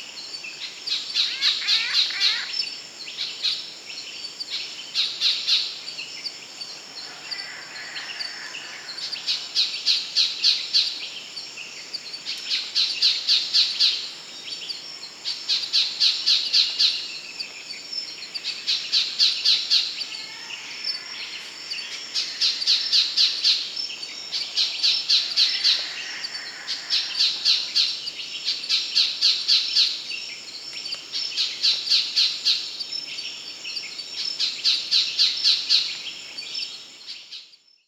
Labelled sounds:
White-faced Robin (Tregellasia leucops)
- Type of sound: song